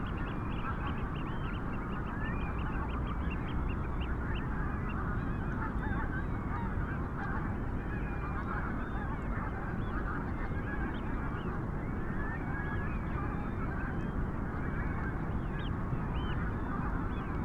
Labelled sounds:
Pink-footed Goose (Anser brachyrhynchus)